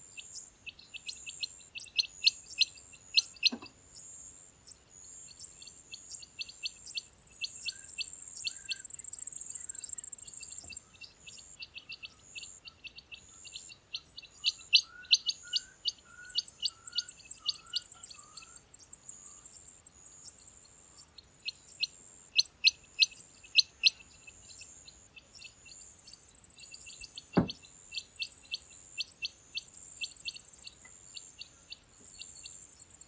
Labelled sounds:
Harlequin Quail (Coturnix delegorguei)
- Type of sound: call